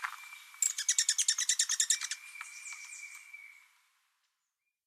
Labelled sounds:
Ochre-collared Piculet (Picumnus temminckii)
- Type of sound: call
- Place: Parque Estadual Intervales, SP, Brazil
- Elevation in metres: 800
- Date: 2016-09-14 07:15